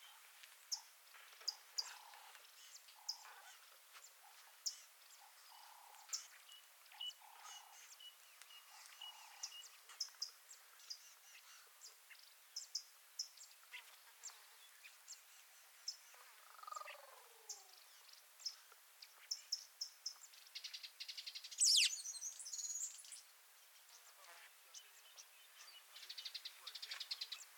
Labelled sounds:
Beautiful Sunbird (Cinnyris pulchellus)
- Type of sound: call
- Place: Babati, Manyara Region, Tanzania
- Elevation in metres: 1100
- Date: 2018-06-14 11:30
- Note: Recorded on the picnic area. Seems to sound good for Beautiful Sunbird (Cinnyris pulchellus), both for isolated calls (XC537144) and for series calls, at the end of the recording (XC127757) Id confirmation by James Bradley